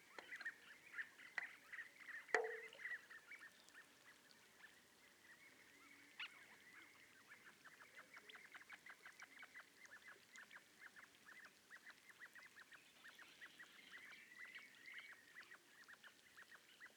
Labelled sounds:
Common Ringed Plover (Charadrius hiaticula)